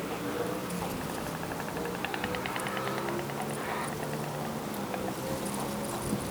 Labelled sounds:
White Stork (Ciconia ciconia)
- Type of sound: drumming
- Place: Santa Maria (near Tavira), Tavira, Faro, Portugal
- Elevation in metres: 0
- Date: 2019-11-08 11:42